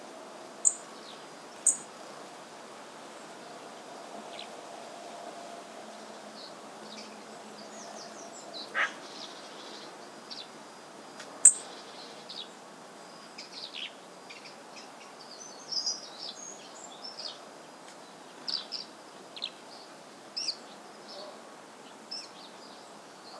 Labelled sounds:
Eurasian Skylark (Alauda arvensis)
- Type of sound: call, flight call
- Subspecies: arvensis
- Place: Knott End-on-Sea, Fylde, Lancashire, England, United Kingdom
- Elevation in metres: 0
- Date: 2019-10-14 09:36